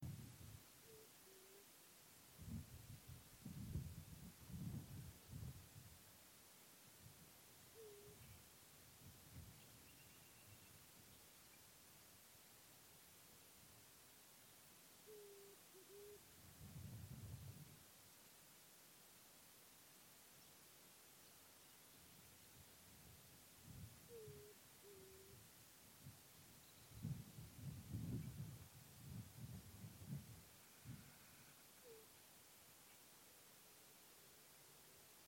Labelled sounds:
Spinifex Pigeon (Geophaps plumifera)
- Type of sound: song
- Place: Lake Argyle, Shire of Wyndham-East Kimberley, Western Australia, Australia
- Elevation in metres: 140
- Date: 2023-07-02 10:30